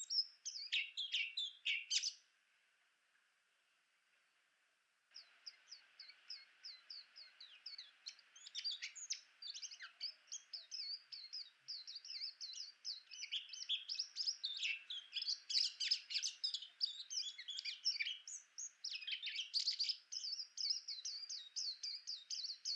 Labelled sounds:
Swinhoe's White-eye (Zosterops simplex)